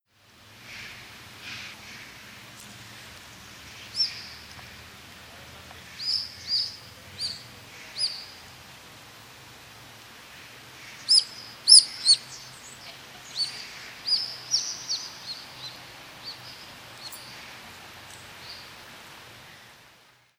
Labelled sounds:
Pallid Swift (Apus pallidus)
- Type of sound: call
- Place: Ronda, Andalucía, Spain
- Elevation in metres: 530
- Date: 2009-09-15 20:17